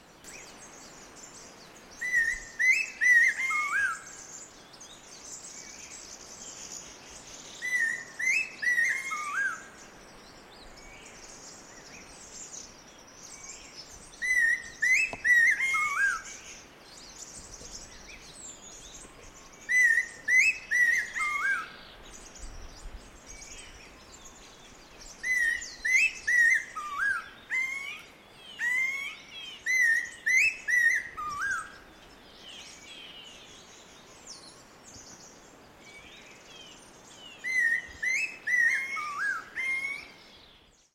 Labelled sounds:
Spotted Laughingthrush (Ianthocincla ocellata)
- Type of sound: song